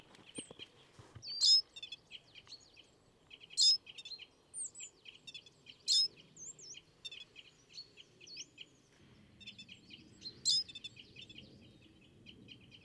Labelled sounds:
Citril Finch (Carduelis citrinella)
- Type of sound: call
- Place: Gemeinde Mittelberg, Bregenz, Vorarlberg, Austria
- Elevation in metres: 1200
- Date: 2015-03-23 13:30